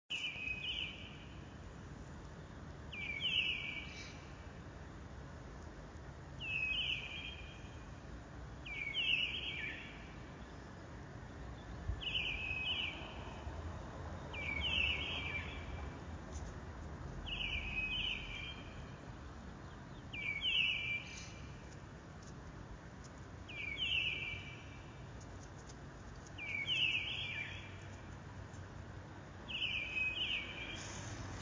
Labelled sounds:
Mistle Thrush (Turdus viscivorus)
- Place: Bari, Città Metropolitana di Bari, Puglia, Italy
- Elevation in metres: 5
- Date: 2022-02-19 06:00